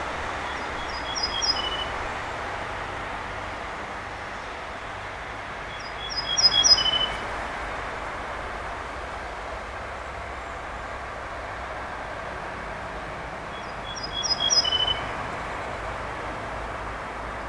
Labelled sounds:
Ortolan Bunting (Emberiza hortulana)
- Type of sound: song
- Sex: male
- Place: Zaborówek, gmina Leszno, warszawski zachodni, mazowieckie, Poland
- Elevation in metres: 90
- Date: 2017-05-27 14:00